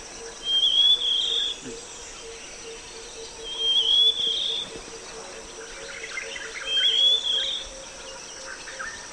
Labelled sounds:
Grey Tit-Flycatcher (Myioparus plumbeus)
- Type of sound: song
- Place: Atewa Range, Ghana
- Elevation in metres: 800
- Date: 2018-02-13 16:00